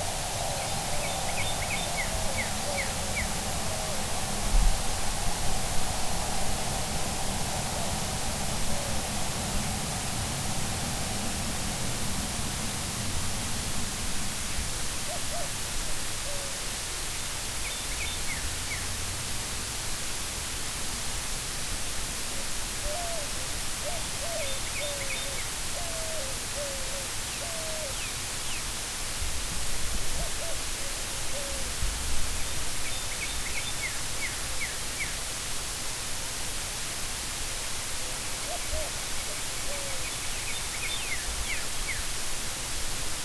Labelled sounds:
Northern Cardinal (Cardinalis cardinalis)
- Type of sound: song